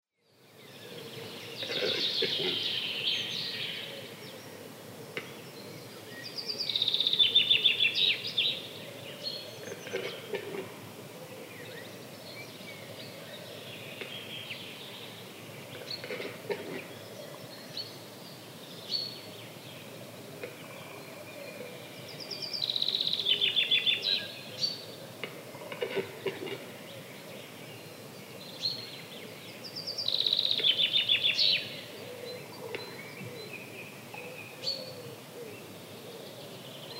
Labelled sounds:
Western Capercaillie (Tetrao urogallus)
- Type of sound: call
- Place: Östervåla area, Uppland, Sweden
- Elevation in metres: 50
- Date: 2012-04-18 07:10
- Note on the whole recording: Two males 'fighting' in a pine: facing each other, air-pecking at each other, and grunting